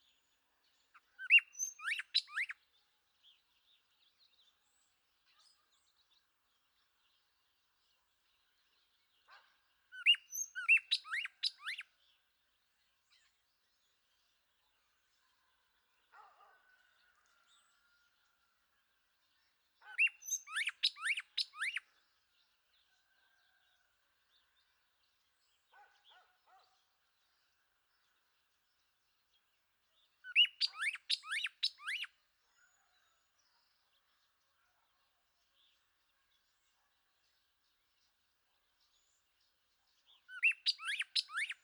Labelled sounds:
Blue Mockingbird (Melanotis caerulescens)
- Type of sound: song